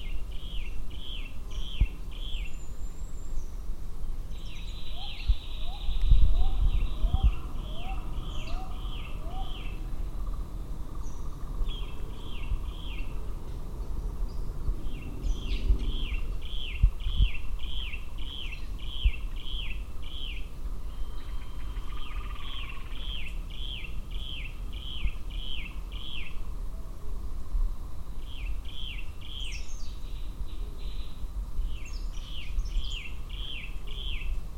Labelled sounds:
Little Cuckoo-Dove (Macropygia ruficeps)
- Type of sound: song